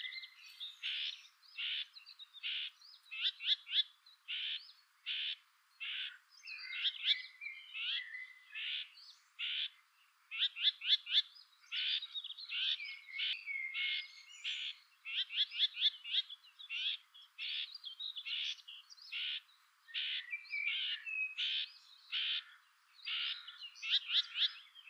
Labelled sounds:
Common Whitethroat (Curruca communis)
- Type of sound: call